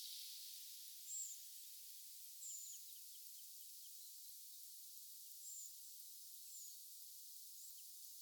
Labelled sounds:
Redwing (Turdus iliacus)
- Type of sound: flight call
- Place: Arrondissement de Lons-le-Saunier (near L'Étoile), Jura, Bourgogne-Franche-Comté, France
- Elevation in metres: 280
- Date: 2021-10-18 10:30